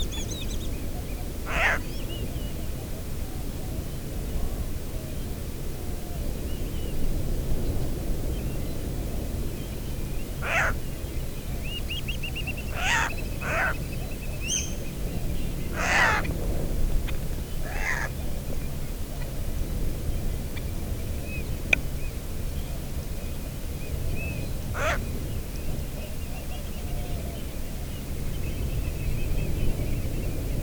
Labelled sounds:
Caspian Tern (Hydroprogne caspia)
- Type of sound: call
- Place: Paredones, Ahome, Sinaloa, Mexico
- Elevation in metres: 0
- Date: 2020-06-25 19:00